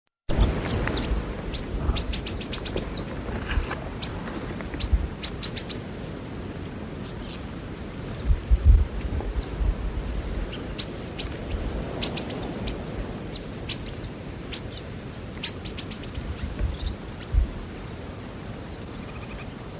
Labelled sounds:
Chaco Sparrow (Rhynchospiza strigiceps)
- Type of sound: song
- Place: San Jose de las Salinas, Cordoba, Argentina
- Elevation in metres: 250
- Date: 2003-06-29